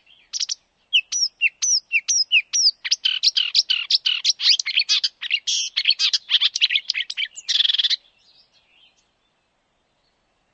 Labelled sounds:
Marsh Warbler (Acrocephalus palustris)